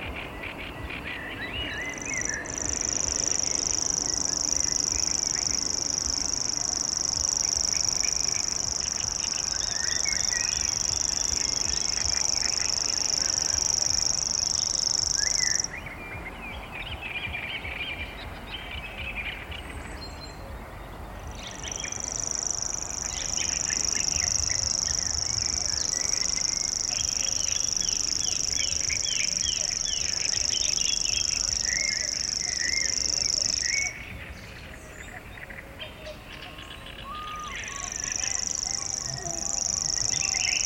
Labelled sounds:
Common Grasshopper Warbler (Locustella naevia)
- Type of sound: song